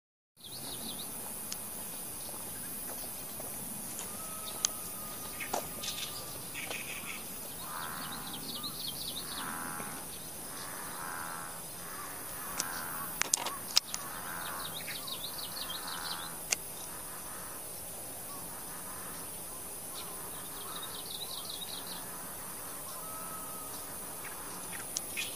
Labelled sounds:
Kamchatka Leaf Warbler (Phylloscopus examinandus)
- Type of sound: call, song
- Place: Honshu (near Osaka), Osaka, Japan
- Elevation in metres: 5
- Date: 2019-05-24 07:22